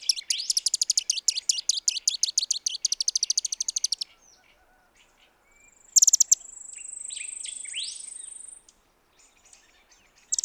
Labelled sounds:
White-bellied Tyrannulet (Serpophaga munda)
- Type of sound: call